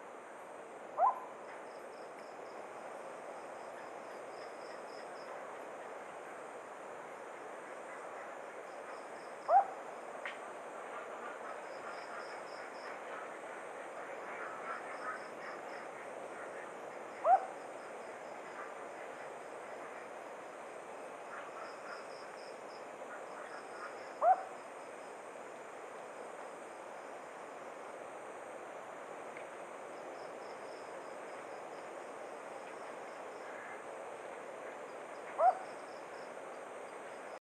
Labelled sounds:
Mentawai Scops Owl (Otus mentawi)
- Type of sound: call